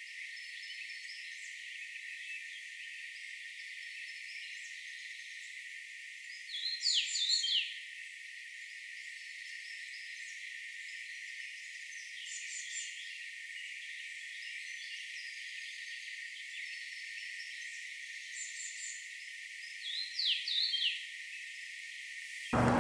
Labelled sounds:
Common Rosefinch (Carpodacus erythrinus)
- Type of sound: song